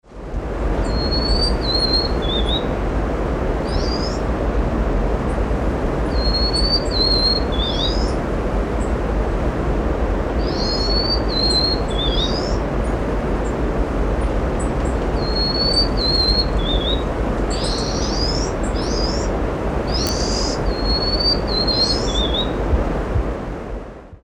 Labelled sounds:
Buff-breasted Mountain Tanager (Dubusia taeniata)
- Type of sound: song
- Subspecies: taeniata
- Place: Azuay: Río Mazan, Ecuador
- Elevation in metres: 3200
- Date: 1995-02-16 07:30